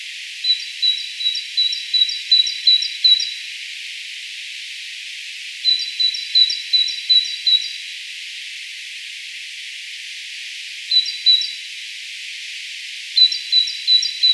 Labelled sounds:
Great Tit (Parus major)
- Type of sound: song
- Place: Baikal Ringing Station, Tankhoy, Irkutsk, Russian Federation
- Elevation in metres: 440
- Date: 2018-06-06 09:47